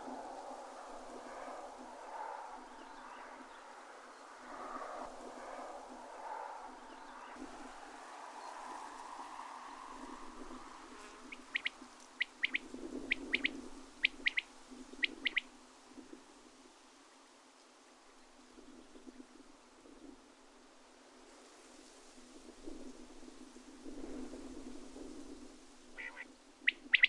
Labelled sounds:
Common Quail (Coturnix coturnix)
- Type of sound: song